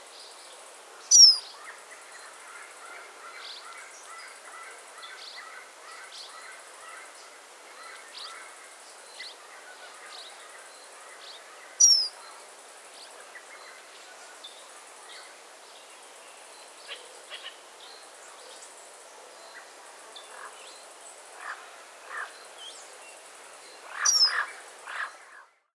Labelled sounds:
Scrub Tanager (Stilpnia vitriolina)
- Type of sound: call
- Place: Mana Dulce, Cundinamarca, Colombia
- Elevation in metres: 380
- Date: 2020-05-15 17:30